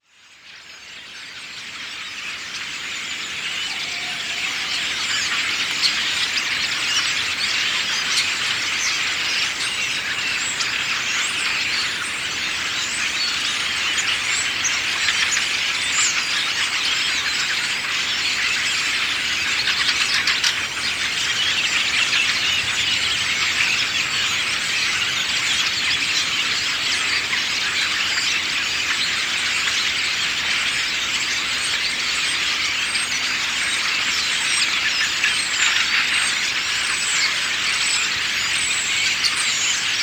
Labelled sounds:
Fieldfare (Turdus pilaris)
- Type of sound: call, song
- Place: Teignbridge District (near Bovey Tracey), Devon, England, United Kingdom
- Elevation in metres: 280
- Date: 2017-02-26 10:00